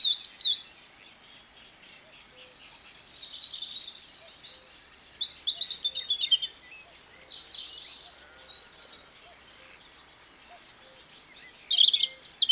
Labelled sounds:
European Robin (Erithacus rubecula)
- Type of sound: song